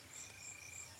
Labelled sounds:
Brubru (Nilaus afer)
- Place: Kwinella, Kiang Central, Lower River, Gambia
- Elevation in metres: 30
- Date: 2023-02-06 08:30